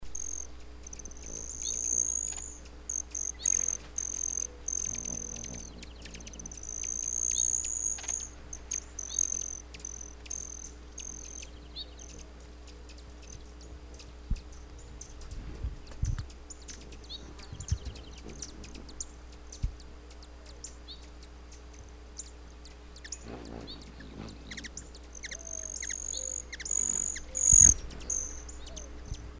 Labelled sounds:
Broad-tailed Hummingbird (Selasphorus platycercus)
- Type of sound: call
- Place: Portal, Arizona, United States
- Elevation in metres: 1400
- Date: 2013-04-19 17:09
- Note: did two display dives, then hovered silently, and did a third; female chipping during it